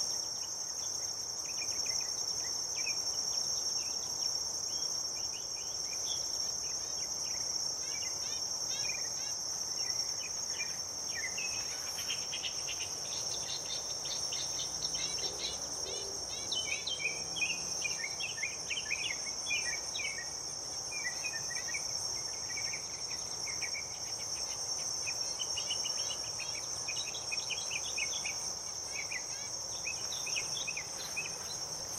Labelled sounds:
Red-breasted Nuthatch (Sitta canadensis)
- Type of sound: call